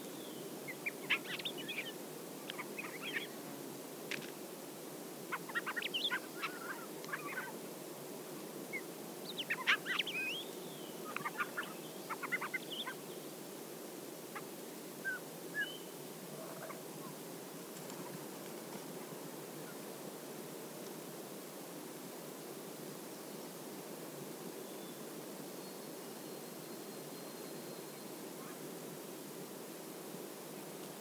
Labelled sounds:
Canada Jay (Perisoreus canadensis)